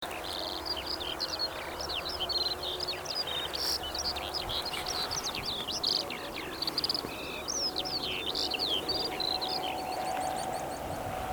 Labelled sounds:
Eurasian Skylark (Alauda arvensis)
- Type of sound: song
- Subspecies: cantarella
- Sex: male
- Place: Yrgyz District, Aktobe, Kazakhstan
- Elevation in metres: 120
- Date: 2014-05-17 05:00
- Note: Редькин Я.А. Туркестанский нагорный полевой жаворонок: систематическое положение и номенклатура // Орнитологический вестник Казахстана и Средней Азии. - Вып. 1. - Алматы: MOO - СОПК - АСБК, 2012.С.48-50